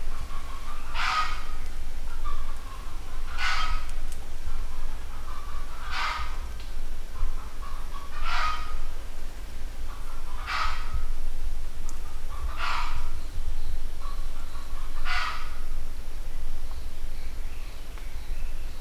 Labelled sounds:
Red Junglefowl (Gallus gallus)
- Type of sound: call